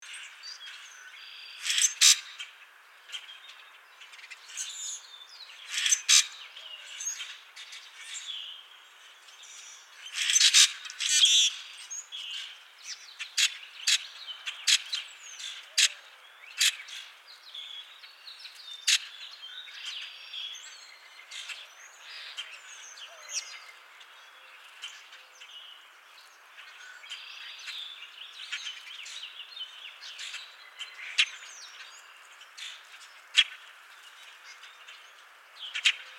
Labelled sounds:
Common Grackle (Quiscalus quiscula)
- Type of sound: call, song
- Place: Sioux Center, Sioux, Iowa, United States
- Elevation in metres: 440
- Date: 2013-04-20 06:53
- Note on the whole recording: Calling from within a small (5m) spruce tree in residental yard. Occasionally observed poking its head out with what looked like nesting material in its bill. Recorded with homemade parabolic reflector and Olympus LS-10S. Filtered background noise below 1kHz